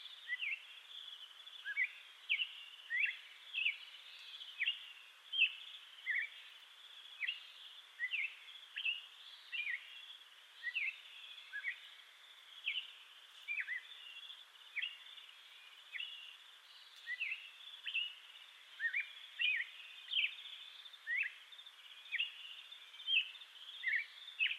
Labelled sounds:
Hepatic Tanager (Piranga hepatica)
- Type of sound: song